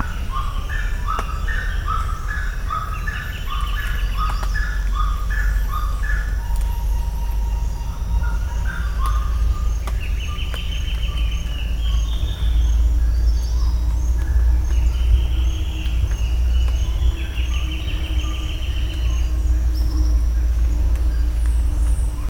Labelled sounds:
Grey-cowled Wood Rail (Aramides cajaneus)
- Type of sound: song